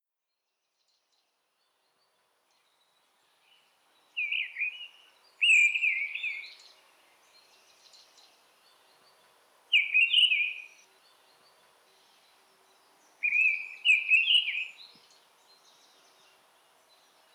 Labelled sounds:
Mistle Thrush (Turdus viscivorus)
- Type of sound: song
- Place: Halle, Bronckhorst, Gelderland, Netherlands
- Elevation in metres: 20
- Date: 2018-03-25 09:54
- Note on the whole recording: VERY loud and clear!